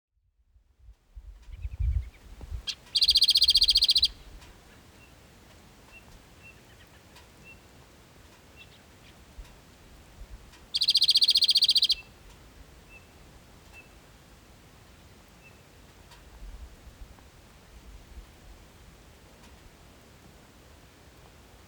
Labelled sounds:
Canyon Towhee (Melozone fusca)
- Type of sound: song
- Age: adult
- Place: Walsenburg, Huerfano County, Colorado, United States
- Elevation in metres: 2000
- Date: 2022-03-18 11:49
- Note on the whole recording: natural vocalization from the top of a Juniper Tree